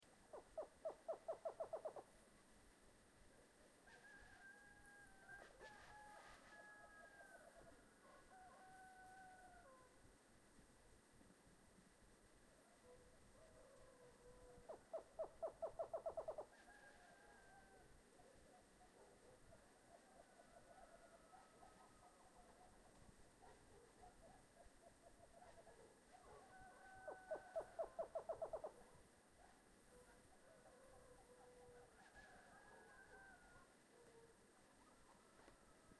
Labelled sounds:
Balsas Screech Owl (Megascops seductus)
- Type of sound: song
- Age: adult
- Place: Rancho Tierra Colorada, Mexico
- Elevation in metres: 800
- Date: 2021-11-16 22:30